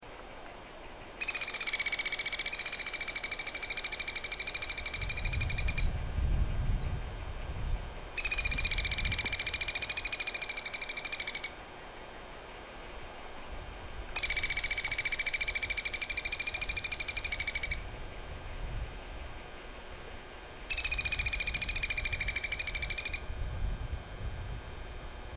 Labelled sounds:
Rufous-bellied Woodpecker (Dendrocopos hyperythrus)
- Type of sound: song
- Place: Mount Victoria, Myanmar
- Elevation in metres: 2500
- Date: 2011-01-16 10:15
- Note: place in genus Hypopicus by some